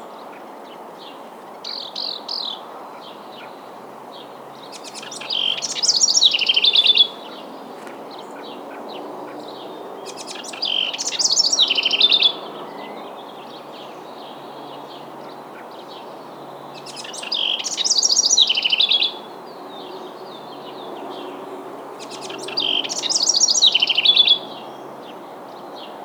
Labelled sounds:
House Wren (Troglodytes aedon)
- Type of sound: call